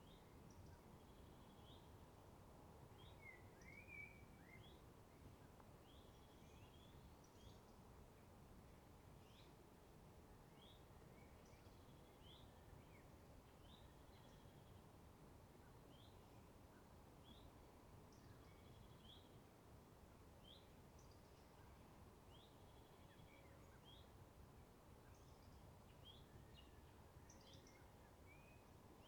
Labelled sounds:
Common Chiffchaff (Phylloscopus collybita)